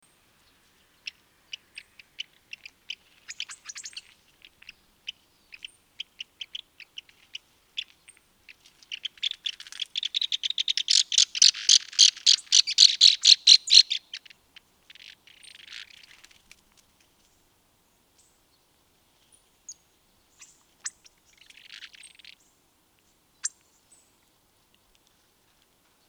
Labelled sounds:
Berlepsch's Canastero (Asthenes berlepschi)
- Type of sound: call
- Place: Sorata, La Paz, Bolivia
- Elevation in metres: 2800
- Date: 2013-08-25 11:50
- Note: call duet from the same pair as in XC146964